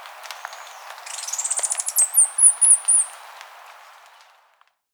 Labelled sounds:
Speckled Hummingbird (Adelomyia melanogenys)
- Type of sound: flight call
- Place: Guacamayos Ridge, Napo, Ecuador
- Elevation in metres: 2200
- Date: 2017-10-16